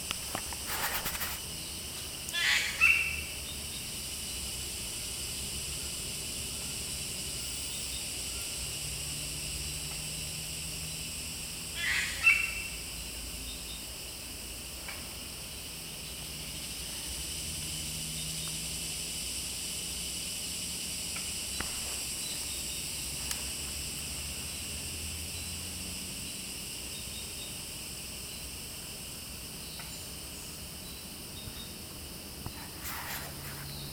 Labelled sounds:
Bornean Treepie (Dendrocitta cinerascens)
- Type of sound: call
- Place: Mt Kinabalu Nr Park HQ Sabah, Malaysia
- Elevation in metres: 1600
- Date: 2017-04-15 16:30